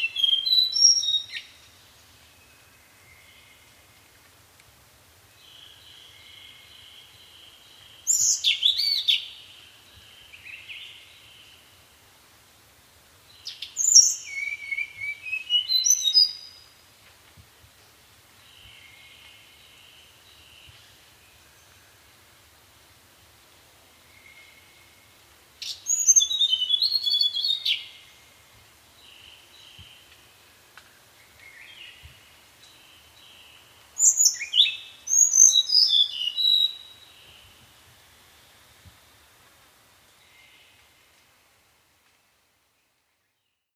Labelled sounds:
Hill Blue Flycatcher (Cyornis whitei)
- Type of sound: song